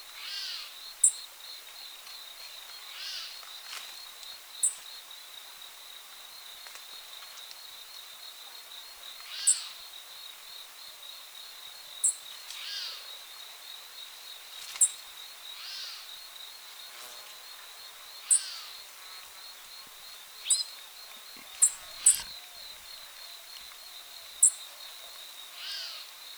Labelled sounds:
Baird's Junco (Junco bairdi)
- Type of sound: call